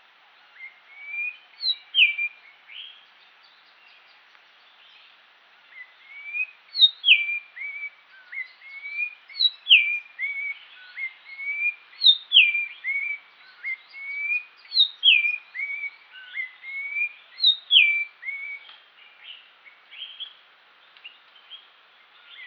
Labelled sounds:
Oriole Warbler (Hypergerus atriceps)
- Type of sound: song